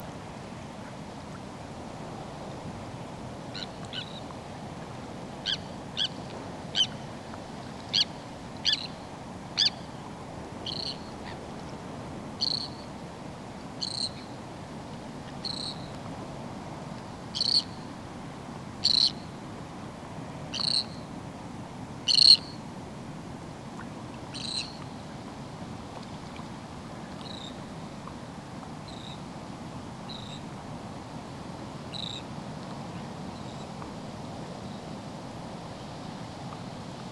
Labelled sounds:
Sandwich Tern (Thalasseus sandvicensis)
- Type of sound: call, nocturnal flight call, short calls
- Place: Ireland (near Ballyvoge), Cork, County Cork, Ireland
- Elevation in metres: 50
- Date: 2021-09-23 03:00